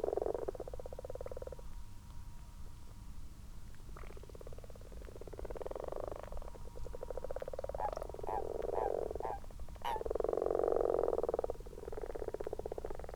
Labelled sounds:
Common Frog (Rana temporaria)
- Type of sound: advertisement call